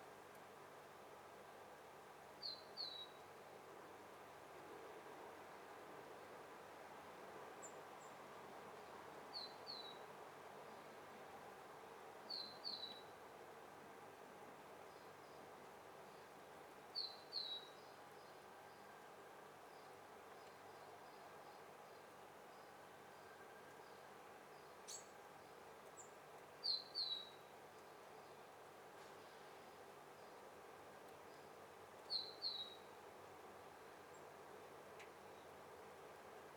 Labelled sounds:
Great Tit (Parus major)
- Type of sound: call